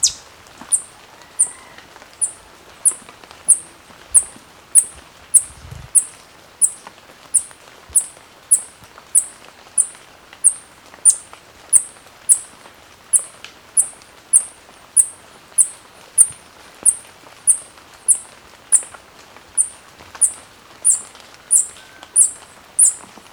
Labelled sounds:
Common Bush Tanager (Chlorospingus flavopectus)
- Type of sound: song